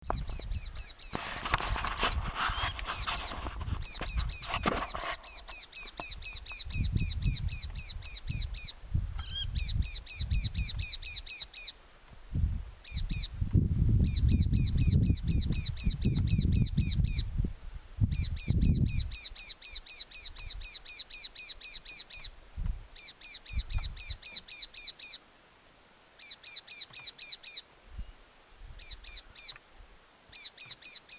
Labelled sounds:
Rufous-eared Warbler (Malcorus pectoralis)
- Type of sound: call
- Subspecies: pectoralis
- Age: adult
- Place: Roodewal, Jagersfontein, Free State, South Africa
- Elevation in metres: 1300
- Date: 2023-01-10 09:00